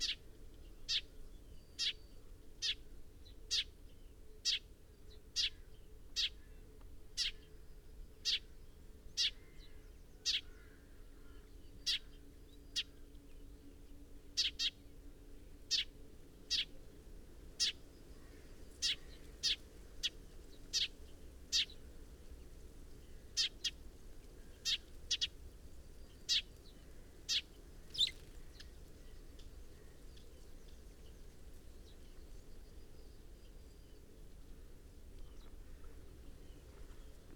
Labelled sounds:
Eurasian Tree Sparrow (Passer montanus)
- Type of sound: call